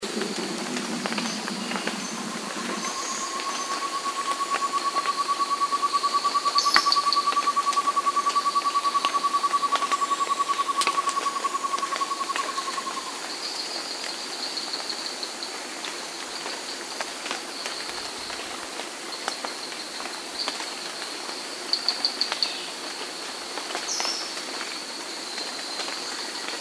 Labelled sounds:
Short-tailed Antthrush (Chamaeza campanisona)
- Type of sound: song
- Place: Serra de Baturite, Ceara, Brazil
- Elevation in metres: 550
- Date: 1998-03-16 07:49